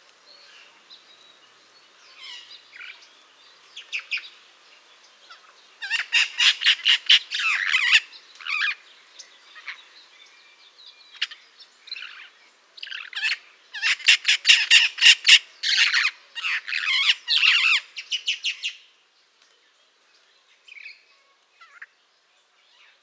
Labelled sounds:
White-fronted Amazon (Amazona albifrons)
- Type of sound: call